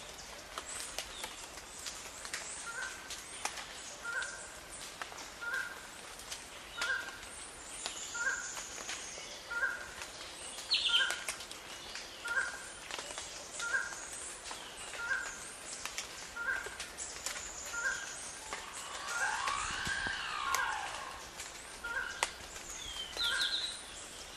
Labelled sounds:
Wattled Guan (Aburria aburri)
- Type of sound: song